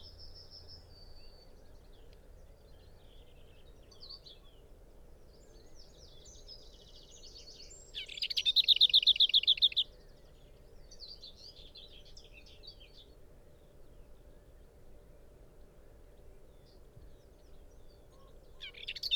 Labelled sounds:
Lesser Whitethroat (Curruca curruca)